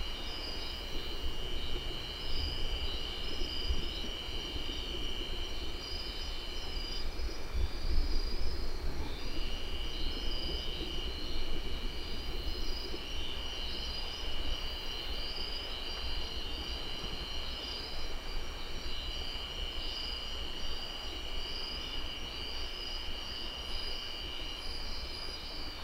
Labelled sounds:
Mottled Owl (Strix virgata)
- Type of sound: call